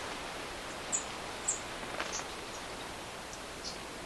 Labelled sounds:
Masked Flowerpiercer (Diglossa cyanea)
- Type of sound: call
- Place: Sonsón, Antioquia, Vereda San Francisco, Cerro de las Palomas, Páramo de Sonsón, Colombia
- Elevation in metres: 2800
- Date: 2010-01-07 08:00
- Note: Ref OHM068B 0808